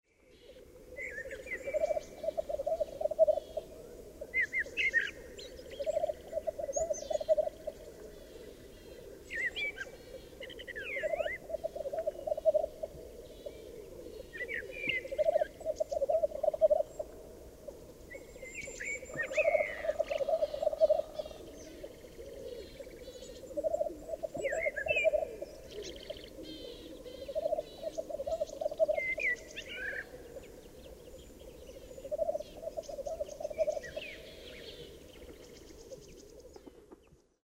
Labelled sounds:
Black Grouse (Lyrurus tetrix)
- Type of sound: dawn song
- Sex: male
- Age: adult
- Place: Åstarpe mosse, Skåne County, Sweden
- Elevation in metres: 190
- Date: 2022-03-22 06:00
- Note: Male in top of low spruce